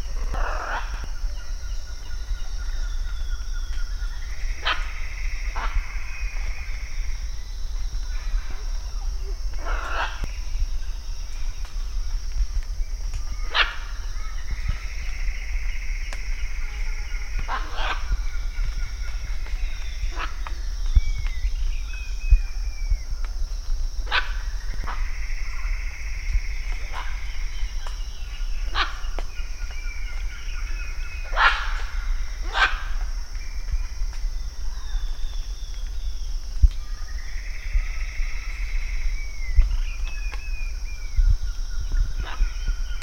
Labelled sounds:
Scarlet Macaw (Ara macao)
- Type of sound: call